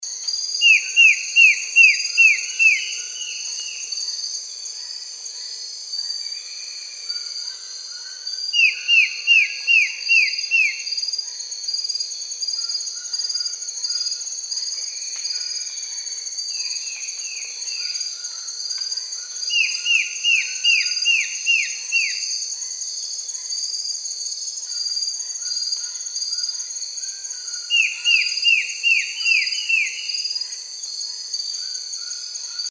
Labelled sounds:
Black-headed Antbird (Percnostola rufifrons)
- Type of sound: song
- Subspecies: subcristata
- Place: 5km north of Pres. Figueiredo, AM, Brazil
- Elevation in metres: 100
- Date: 2006-01-31 06:30
- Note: Male, with female singing in background